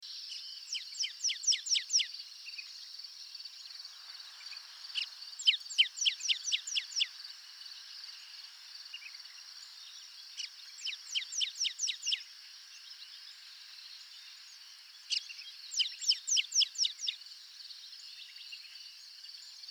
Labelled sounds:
Canyon Towhee (Melozone fusca)
- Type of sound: dawn song
- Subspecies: mesoleuca
- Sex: male
- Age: adult
- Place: Leslie Canyon National Wildlife Refuge, Cochise County, Arizona, United States
- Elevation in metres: 1400
- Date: 2022-06-24 04:48
- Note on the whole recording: not seen; moving short distances at times; outer desert slope; after the first 0:55, starts varying the song types faster than normal